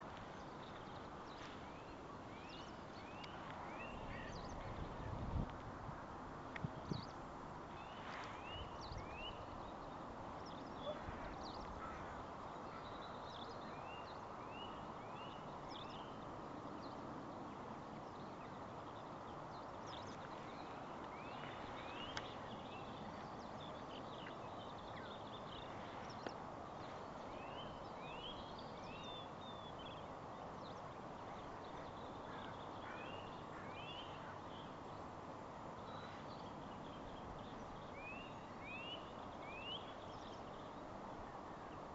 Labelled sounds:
Eurasian Nuthatch (Sitta europaea)
- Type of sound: song
- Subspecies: uralensis
- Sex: male
- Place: Cheboksary, gorod Cheboksary, Chuvashia, Russian Federation
- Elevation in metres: 130
- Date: 2013-04-06 09:00
- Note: The bird is defined in the photo. Migrated from the west to the Urals